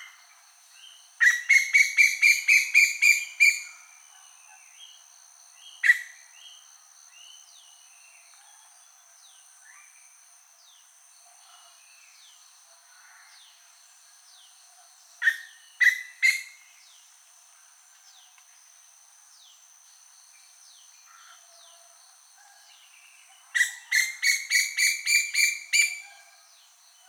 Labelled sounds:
Asian Koel (Eudynamys scolopaceus)